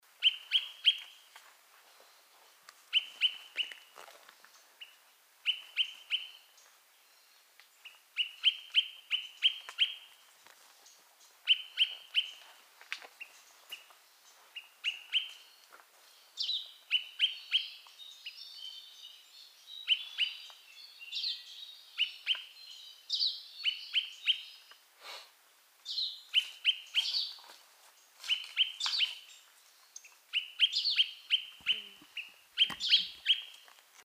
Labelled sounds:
Greater Pewee (Contopus pertinax)
- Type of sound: call
- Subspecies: pertinax
- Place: REMM-- El Chalate Grande, Sonora, MX, Mexico
- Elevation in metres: 600
- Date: 2014-12-14 08:32
- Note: calls of wintering bird; Arroyo Palmarito; calling from a high, exposed perch